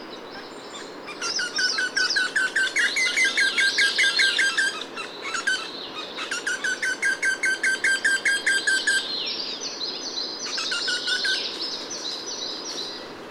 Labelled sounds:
Eurasian Wryneck (Jynx torquilla)
- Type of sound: call, song
- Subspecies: torquilla
- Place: Wostok, Kazakhstan
- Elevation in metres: 700
- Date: 2011-05-16 06:49